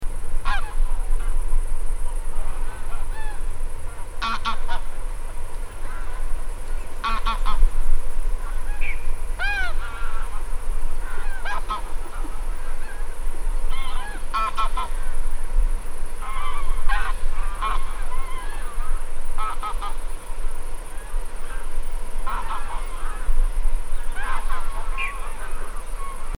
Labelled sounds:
Greylag Goose (Anser anser)
- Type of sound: flight call
- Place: Siemianówka Reservoir, Podlaskie Voivodeship, Poland
- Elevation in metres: 140
- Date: 2013-07-31 21:00